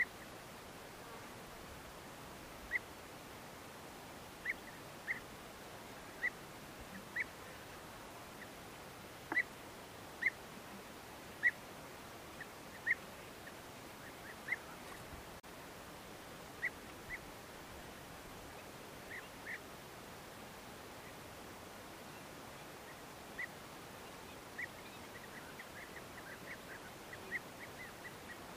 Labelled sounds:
European Bee-eater (Merops apiaster)